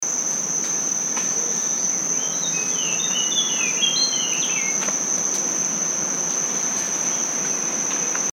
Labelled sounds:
Yellow-ringed White-eye (Heleia wallacei)
- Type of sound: song
- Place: Km 70, Lewa-Waikabubak Hwy, Sumba, Indonesia
- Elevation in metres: 500
- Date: 2012-08-11 06:35
- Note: Location is approximate. Single song phrase